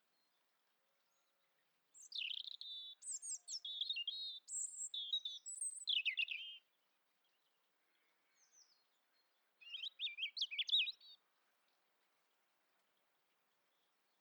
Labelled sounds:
European Robin (Erithacus rubecula)
- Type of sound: song